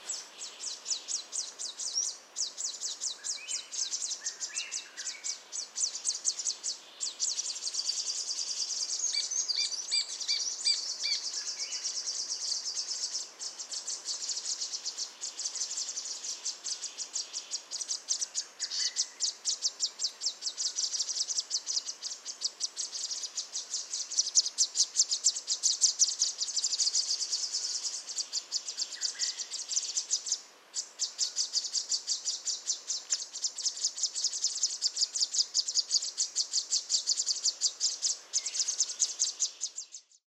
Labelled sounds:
Forest Double-collared Sunbird (Cinnyris fuelleborni)